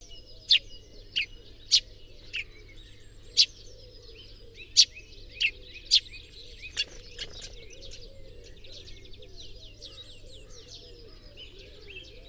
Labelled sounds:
Eurasian Tree Sparrow (Passer montanus)
- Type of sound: call, flight call
- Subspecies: montanus
- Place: Ryedale District (near Helperthorpe), North Yorkshire, England, United Kingdom
- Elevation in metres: 80
- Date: 2018-04-25 04:28